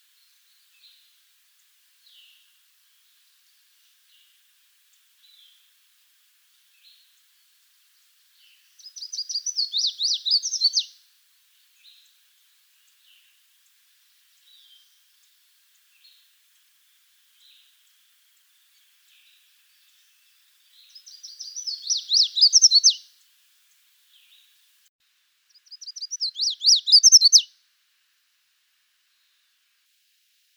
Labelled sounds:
Red-faced Warbler (Cardellina rubrifrons)
- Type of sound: song